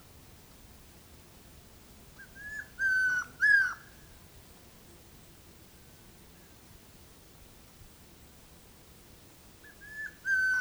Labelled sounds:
Chestnut-crowned Antpitta (Grallaria ruficapilla)
- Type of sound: song